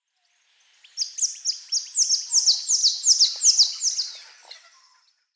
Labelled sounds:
Mistletoebird (Dicaeum hirundinaceum)
- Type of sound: song
- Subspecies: hirundinaceum
- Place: Capertee National Park, NSW, Australia
- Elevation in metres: 440
- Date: 2015-08-21 09:00